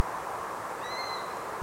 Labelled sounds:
Little Grebe (Tachybaptus ruficollis)
- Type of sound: flight call
- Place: Maarn, Utrechtse Heuvelrug, Utrecht, Netherlands
- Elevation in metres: 10
- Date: 2018-03-10 23:30